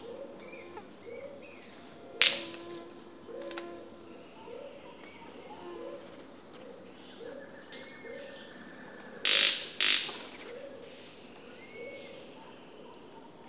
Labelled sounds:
White-collared Manakin (Manacus candei)
- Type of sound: song
- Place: La Selva Biological Station, Costa Rica
- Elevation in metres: 60
- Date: 2019-07-19 15:00